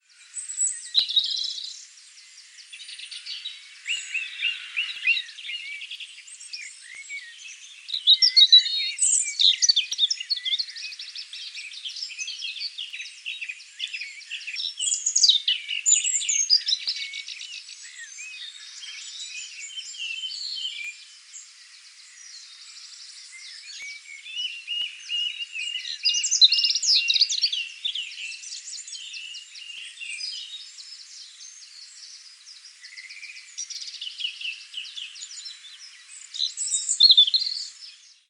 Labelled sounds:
European Robin (Erithacus rubecula)
- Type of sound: song
- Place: Le Sappey, France
- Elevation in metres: 1000
- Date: 2010-04-29